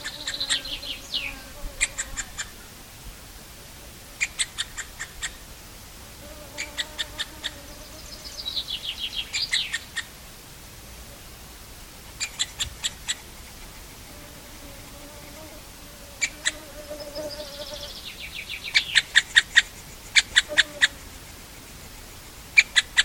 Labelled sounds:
Middle Spotted Woodpecker (Dendrocoptes medius)
- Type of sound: alarm call